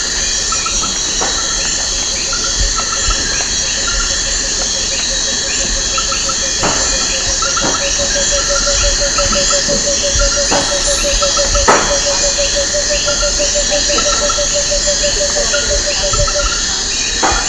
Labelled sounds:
Tawny-bellied Screech Owl (Megascops watsonii)
- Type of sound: song
- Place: Sacha Lodge, Rio Napo, Orellana, Ecuador
- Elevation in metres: 250
- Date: 1998-03-03